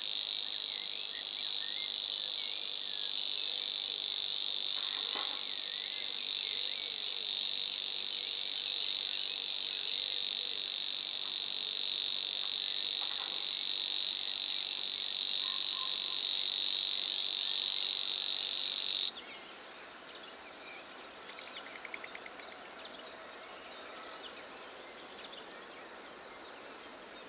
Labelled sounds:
Savi's Warbler (Locustella luscinioides)